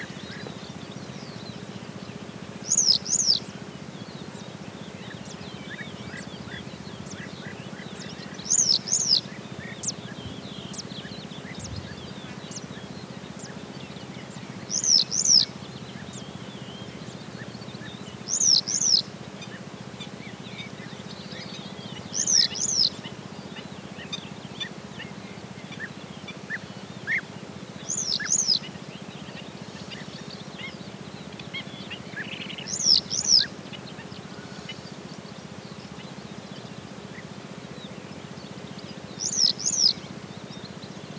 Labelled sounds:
Western Yellow Wagtail (Motacilla flava)
- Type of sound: call, flight call
- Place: Cabanas de Tavira (near Cabanas), Tavira, Faro, Portugal
- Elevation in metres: 0
- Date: 2019-05-25 10:58